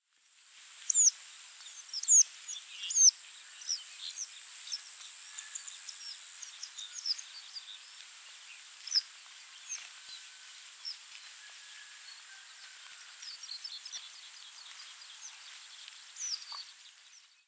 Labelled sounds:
Red-throated Pipit (Anthus cervinus)
- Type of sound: flight call
- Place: Donkoi, Vientiane Prefecture, Laos
- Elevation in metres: 160
- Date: 2022-01-23 07:30